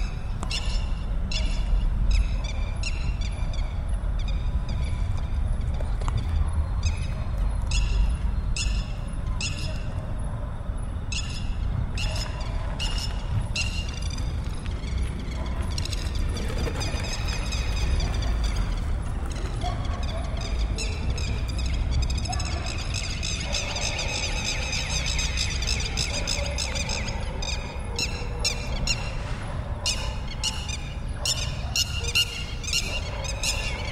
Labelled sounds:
Red-wattled Lapwing (Vanellus indicus)
- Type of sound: call